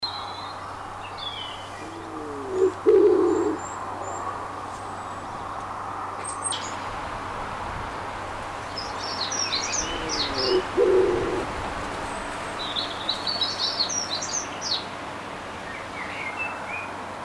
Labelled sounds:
Common Wood Pigeon (Columba palumbus)
- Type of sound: call
- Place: Champany Inn, Linlithgow, Falkirk, Scotland, United Kingdom
- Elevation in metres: 70
- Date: 2013-05-11 18:30